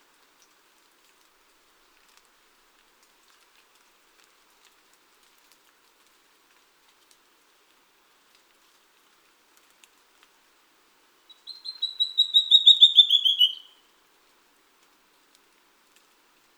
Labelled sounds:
Rufous Scrubbird (Atrichornis rufescens)
- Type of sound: song